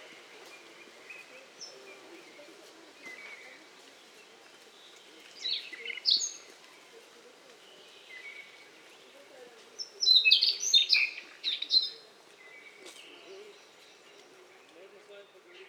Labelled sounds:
Siberian Rubythroat (Calliope calliope)
- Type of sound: song